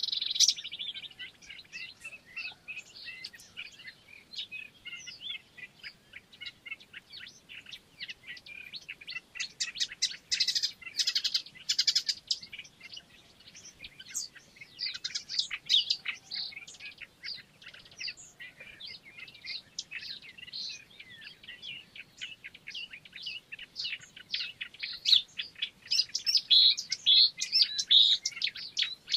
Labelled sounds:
Marsh Warbler (Acrocephalus palustris)
- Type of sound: song